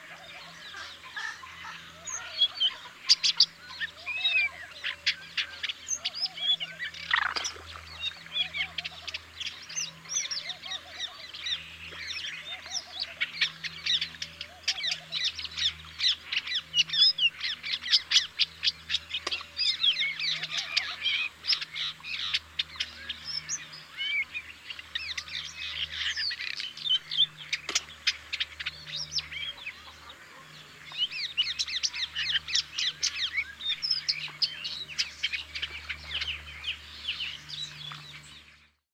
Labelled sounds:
Blyth's Reed Warbler (Acrocephalus dumetorum)
- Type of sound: song